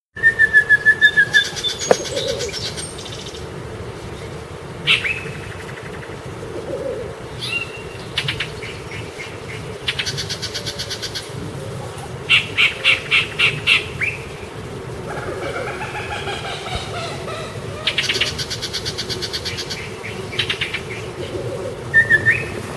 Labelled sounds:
Yellow-breasted Chat (Icteria virens)
- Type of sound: song
- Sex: male
- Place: Bill Williams River National Wildlife Refuge, Mohave County, Arizona, United States
- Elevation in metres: 180
- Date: 2015-06-25 07:30
- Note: Same recording that Least Bittern XC291512 is clipped from. Amplification, low and high pass filters used in Audacity